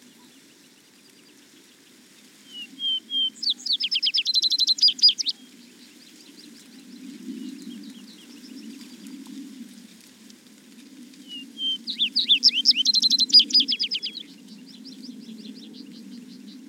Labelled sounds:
Vesper Sparrow (Pooecetes gramineus)
- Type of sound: song